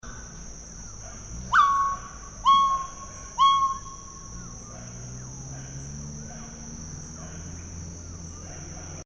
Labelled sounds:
Emperor Bird-of-paradise (Paradisaea guilielmi)
- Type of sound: call
- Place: Morobe Province, Papua New Guinea
- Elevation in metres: 220
- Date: 2017-08-09 17:30
- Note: Male calling on its display post